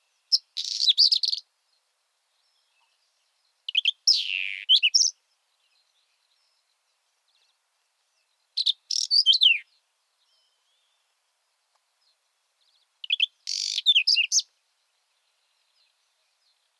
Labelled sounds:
Whinchat (Saxicola rubetra)
- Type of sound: song
- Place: Vasstjärnen, Holmsjöarna, Borlänge, Sweden
- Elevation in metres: 110
- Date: 2019-05-18 02:27
- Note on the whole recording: Song from a bush in an open field close to the lake